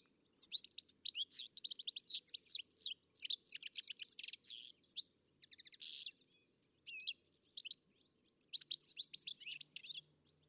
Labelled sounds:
European Goldfinch (Carduelis carduelis)
- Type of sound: song